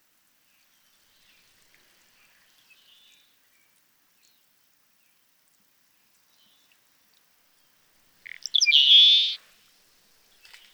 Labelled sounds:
Seaside Sparrow (Ammospiza maritima)
- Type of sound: song